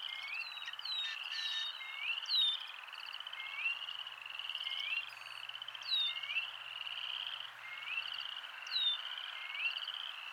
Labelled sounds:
Sora (Porzana carolina)
- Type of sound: song